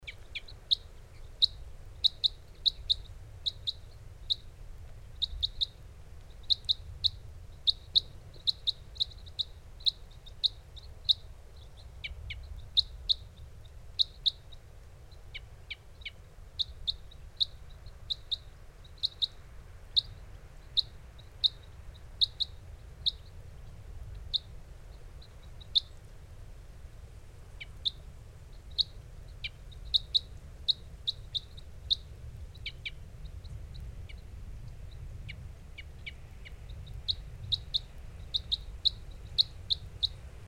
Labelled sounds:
Red Crossbill (Loxia curvirostra)
- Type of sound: call
- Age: adult
- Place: Sierra de Segura (near Don Domingo), Jaén, Andalucía, Spain
- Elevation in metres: 1700
- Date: 2021-11-06
- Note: Recogido mediante grabadora pasiva colocada en un punto donde las aves acuden a beber. el hábitat consiste de pinar abierto de media montaña fuertemente escarpado y con matorral. Por la zona discurre un arroyo en el que diversas especies de pájaros beben y se bañan